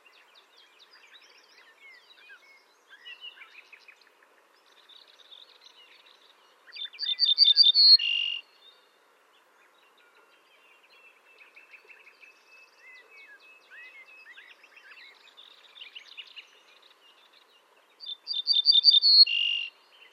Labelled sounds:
Ortolan Bunting (Emberiza hortulana)
- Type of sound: song